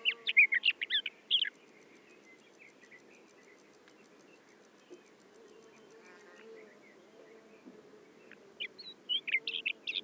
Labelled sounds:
Sage Thrasher (Oreoscoptes montanus)
- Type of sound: song